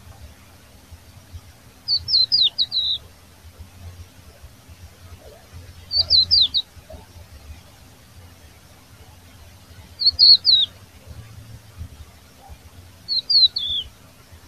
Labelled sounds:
Crested Lark (Galerida cristata)
- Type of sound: call